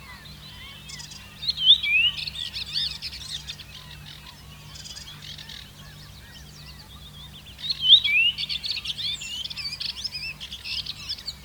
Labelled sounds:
Redwing (Turdus iliacus)
- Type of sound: song